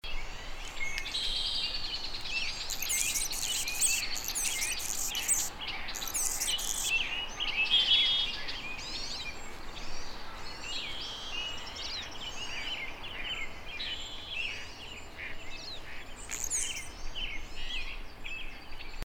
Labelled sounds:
Anna's Hummingbird (Calypte anna)
- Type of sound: song
- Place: Swan Lake, Victoria, Vancouver Island, BC, Canada
- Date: 2013-04-14 07:56